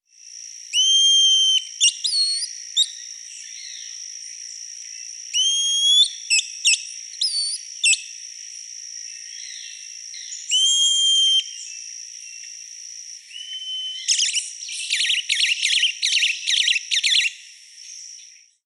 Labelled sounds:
Rusty-margined Flycatcher (Myiozetetes cayanensis)
- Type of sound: call
- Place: Casa Maria, Carabobo, Venezuela
- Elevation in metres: 700
- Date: 1996-11-24 07:00
- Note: ID certainty 100%. (Archiv. tape 47 side B track 16 seq. A)